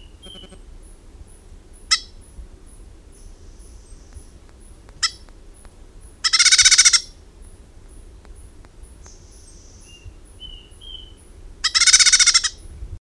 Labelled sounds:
Grass-green Tanager (Chlorornis riefferii)
- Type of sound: song